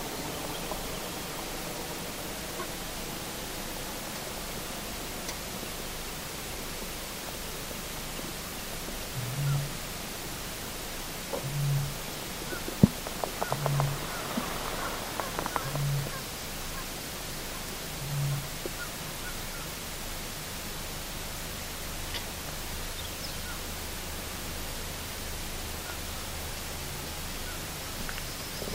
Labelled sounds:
Common Scoter (Melanitta nigra)